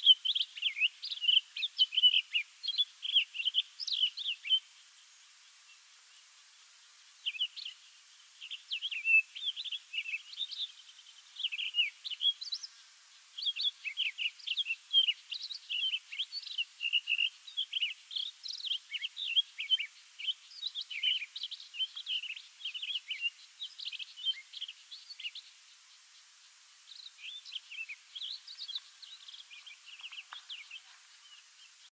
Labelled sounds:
Townsend's Solitaire (Myadestes townsendi)
- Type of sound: song